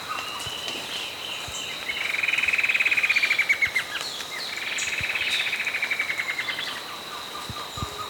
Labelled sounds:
Black-capped Antwren (Herpsilochmus atricapillus)
- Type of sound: song
- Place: Estancia Garay Cué, San Alfredo, Concepción, Paraguay
- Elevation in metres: 160
- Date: 2014-09-15 08:00